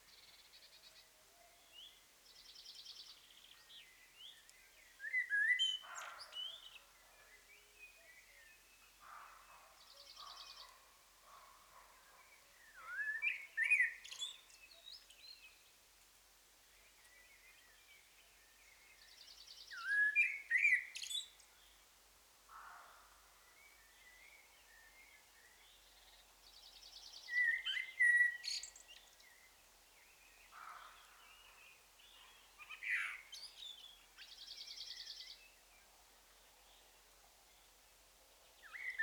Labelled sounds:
Common Blackbird (Turdus merula)
- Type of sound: song